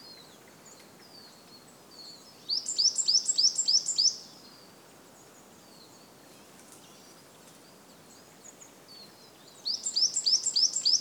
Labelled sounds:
Coal Tit (Periparus ater)
- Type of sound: song